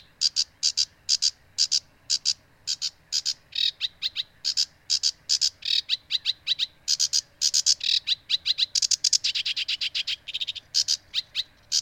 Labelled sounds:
Sedge Warbler (Acrocephalus schoenobaenus)
- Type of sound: song